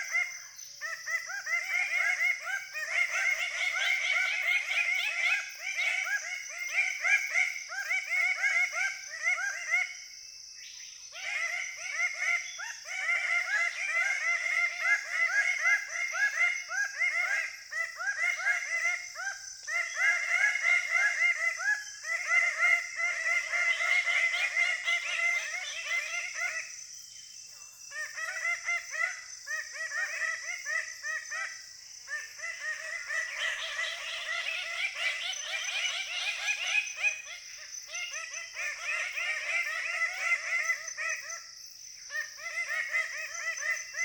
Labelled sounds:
Red Bird-of-paradise (Paradisaea rubra)
- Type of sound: song